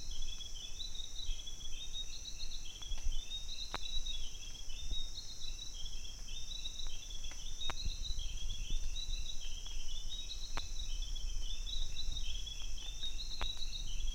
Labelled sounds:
Forest Robin (Stiphrornis erythrothorax)
- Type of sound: song